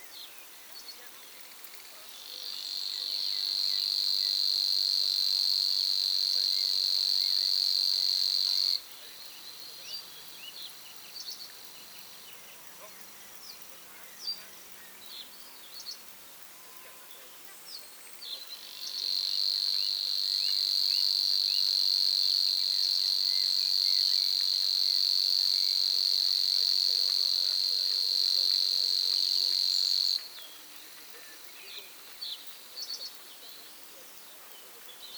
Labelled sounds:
Savi's Warbler (Locustella luscinioides)